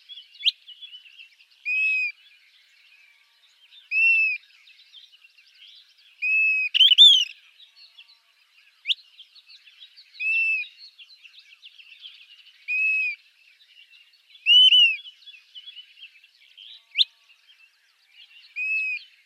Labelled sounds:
Dusky-capped Flycatcher (Myiarchus tuberculifer)
- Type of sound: dawn song